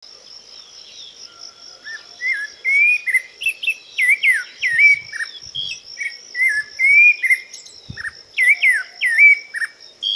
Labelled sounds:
Rufous-bellied Thrush (Turdus rufiventris)
- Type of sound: song
- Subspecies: rufiventris
- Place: Pelotas, Pelotas, Rio Grande do Sul, Brazil
- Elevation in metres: 10
- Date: 2015-11-10 06:00